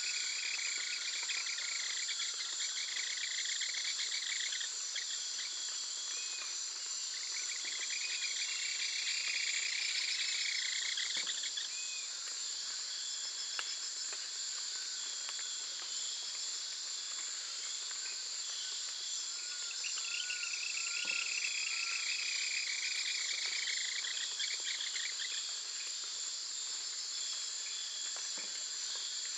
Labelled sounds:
Olivaceous Woodcreeper (Sittasomus griseicapillus)
- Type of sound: song